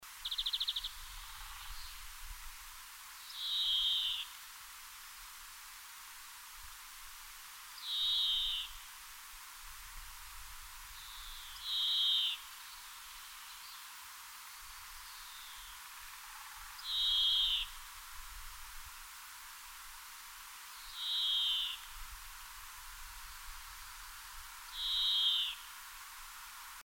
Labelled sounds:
European Greenfinch (Chloris chloris)
- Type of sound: call, song
- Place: Meadow Nannhofen, Oberbayern, Bayern, Germany
- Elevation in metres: 550
- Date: 2018-03-21 08:30